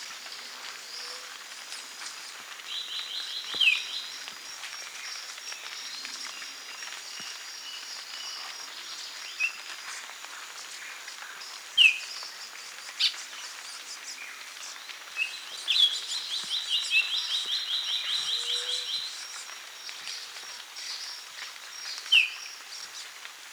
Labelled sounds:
Yellow Oriole (Icterus nigrogularis)